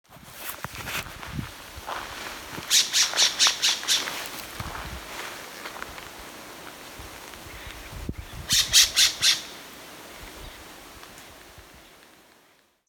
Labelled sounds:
Island Scrub Jay (Aphelocoma insularis)
- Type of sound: call
- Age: adult
- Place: Santa Cruz Island (near Ventura), Santa Barbara Co., California, United States
- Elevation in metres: 400
- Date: 2019-09-26 11:54
- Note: natural vocalization from tree just upslope from pier